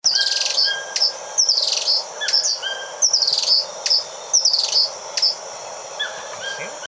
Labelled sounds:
American Pygmy Kingfisher (Chloroceryle aenea)
- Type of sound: call
- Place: Cristalino Jungle Lodge, Alta Floresta, Mato Grosso, Brazil
- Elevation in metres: 260
- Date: 2018-08-28 16:00